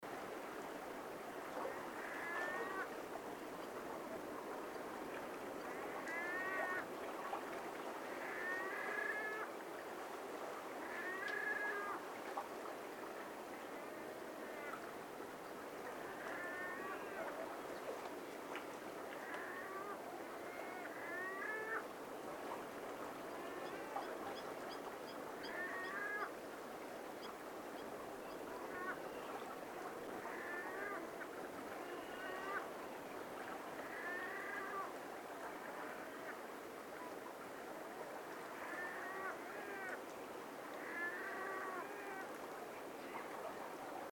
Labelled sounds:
Armenian Gull (Larus armenicus)
- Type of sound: call
- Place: King Abdullah University Of Science And Technology, Jiddah, Makkah Province, Saudi Arabia
- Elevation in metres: 0
- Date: 2021-12-17 13:24